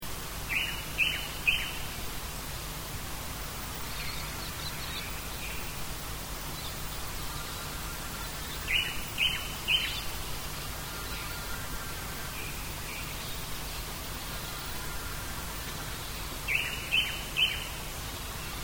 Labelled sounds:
Blue Manakin (Chiroxiphia caudata)
- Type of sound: call
- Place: Parque do Zizo, Sao Paulo State, Brazil
- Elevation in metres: 630
- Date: 2005-11-21 17:30